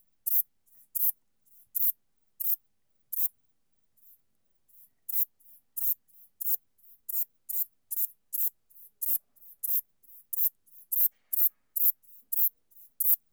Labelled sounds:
Ephippiger diurnus
- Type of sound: calling song